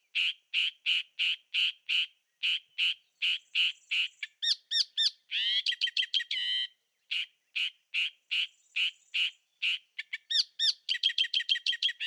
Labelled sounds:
Thick-billed Warbler (Arundinax aedon)
- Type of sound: song